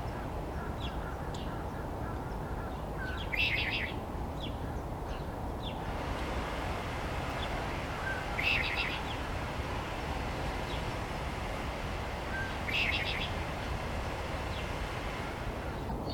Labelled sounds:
Red-winged Blackbird (Agelaius phoeniceus)